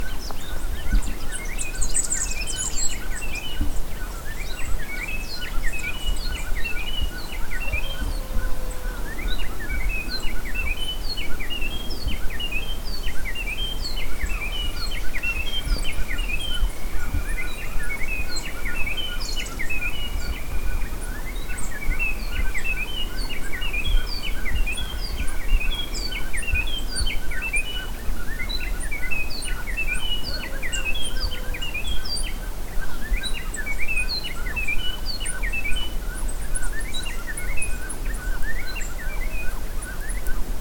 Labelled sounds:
Rufous Wren (Cinnycerthia unirufa)
- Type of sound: song
- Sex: male
- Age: adult
- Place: Reserva Guaquira, Vereda Pueblo Nuevo, Ubaque, Cundinamarca, Colombia
- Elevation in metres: 2800
- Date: 2020-01-07 07:25
- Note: Male singing perhaps in forest edge close to the ground is my guess. Distance to the bird >35 meters, sunny morning